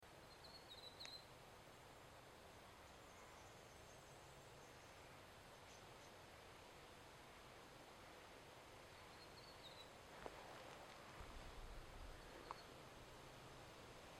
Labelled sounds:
Scarlet Robin (Petroica boodang)
- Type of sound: call
- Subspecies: boodang
- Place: Long Forest, Victoria, Australia
- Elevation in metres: 170
- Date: 2014-04-21 09:00